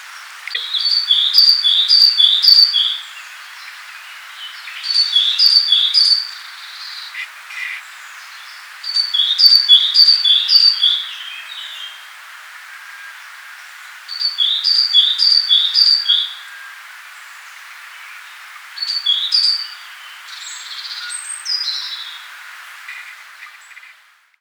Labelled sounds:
Great Tit (Parus major)
- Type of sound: song